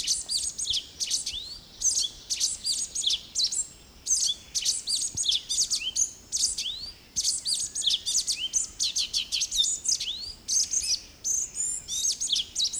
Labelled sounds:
Ochre-breasted Tanager (Chlorothraupis stolzmanni)
- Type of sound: song